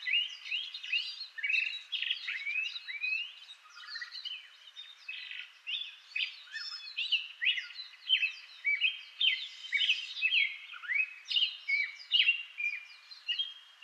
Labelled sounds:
Black-headed Grosbeak (Pheucticus melanocephalus)